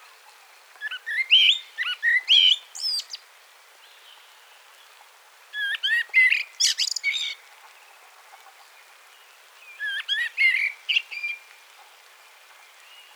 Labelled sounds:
Common Blackbird (Turdus merula)